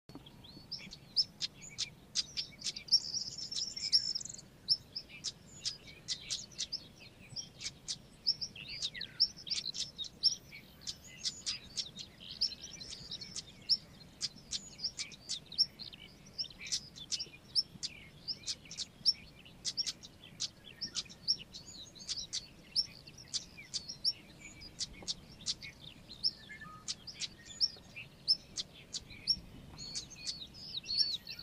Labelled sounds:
European Stonechat (Saxicola rubicola)
- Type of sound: alarm call
- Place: Oder-Spree (near Storkow (Mark)), Brandenburg, Germany
- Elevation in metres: 30
- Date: 2015-05-27 05:10